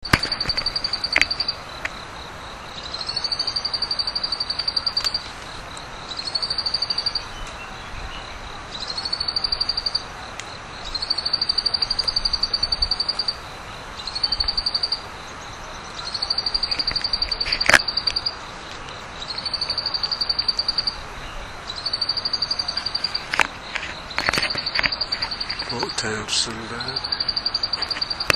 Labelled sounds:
Fork-tailed Sunbird (Aethopyga christinae)
- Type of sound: call
- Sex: male
- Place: Fuzhou Forest Park, Fuzhou, Fujian Province, China
- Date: 2012-05-26